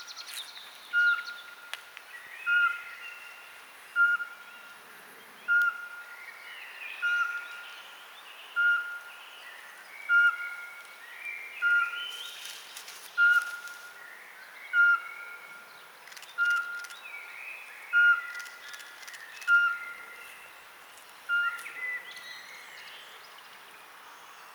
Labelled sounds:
Eurasian Pygmy Owl (Glaucidium passerinum)
- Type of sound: song